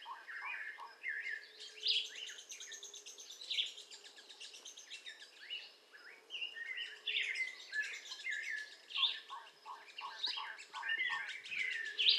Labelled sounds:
Yellow-green Vireo (Vireo flavoviridis)
- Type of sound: song